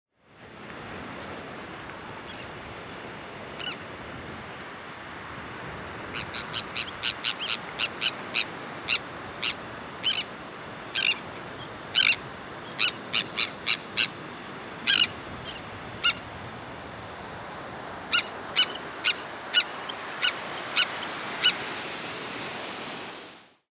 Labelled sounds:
Cabot's Tern (Thalasseus acuflavidus)
- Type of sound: flight call
- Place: Jetty Park, Port Canaveral, Florida, United States
- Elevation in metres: 0
- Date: 2016-08-24 06:54
- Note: a calling adult heading to ocean with two more following, by voice at least one following must be juvenile